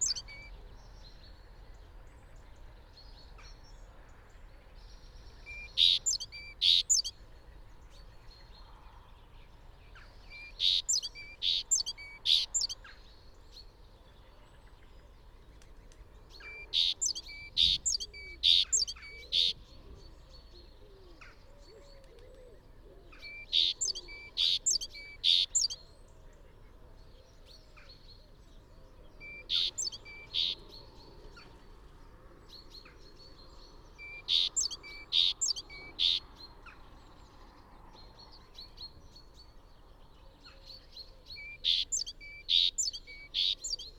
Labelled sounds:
Great Tit (Parus major)
- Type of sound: call